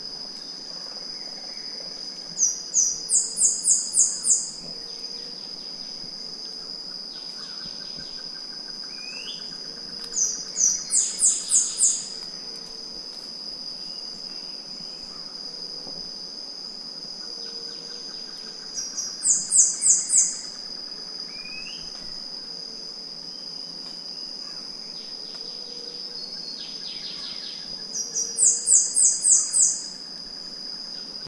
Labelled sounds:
Saffron-billed Sparrow (Arremon flavirostris)
- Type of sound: song